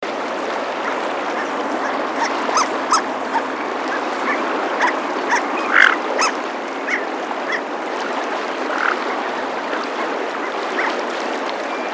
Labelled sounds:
Harlequin Duck (Histrionicus histrionicus)
- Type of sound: call
- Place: Northeast, Iceland
- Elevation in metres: 280
- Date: 1996-06-22